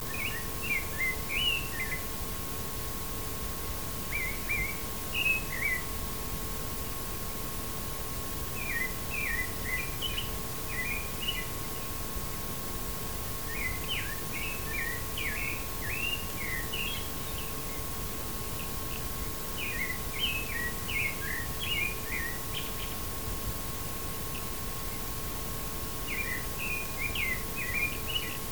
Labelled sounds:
Abyssinian Thrush (Turdus abyssinicus)
- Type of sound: song
- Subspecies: nyikae
- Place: Kimhandu Hill, Sinzine camp, Uluguru South F.R, Morogoro Region, Tanzania
- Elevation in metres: 1930
- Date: 1993-11-11 05:26
- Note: Song, typical, four or five 'simple' notes repeated ever 2.5 to 3 seconds. A complex taxon and possible a composite of several taxa which deserves species rang!